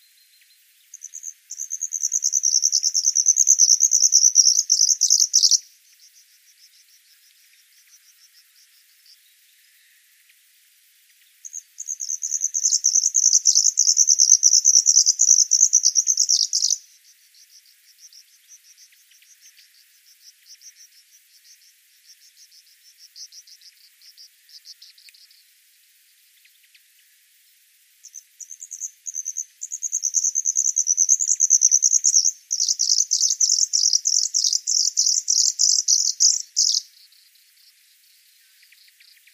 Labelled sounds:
Cyprus Wheatear (Oenanthe cypriaca)
- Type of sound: song
- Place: Neo Chorio, Paphos, Cyprus
- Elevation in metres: 280
- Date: 2016-04-05 09:30